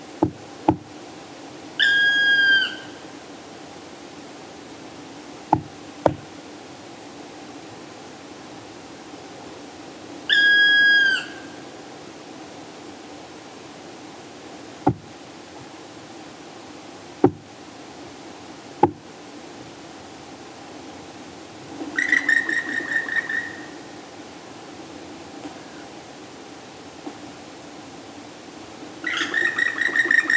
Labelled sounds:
Black Woodpecker (Dryocopus martius)
- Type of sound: drumming